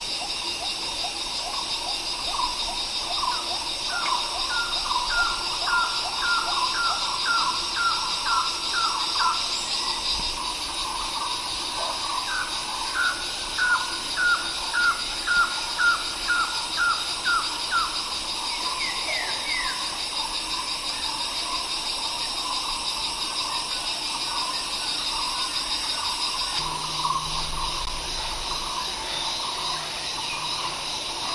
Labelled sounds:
Red-headed Trogon (Harpactes erythrocephalus)
- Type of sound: song
- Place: Fraser's Hill, Pahang, Malaysia
- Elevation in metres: 1200
- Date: 2014-07-27 09:30